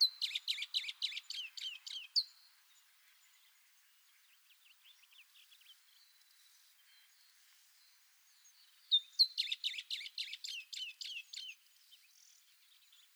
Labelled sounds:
Abert's Towhee (Melozone aberti)
- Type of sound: song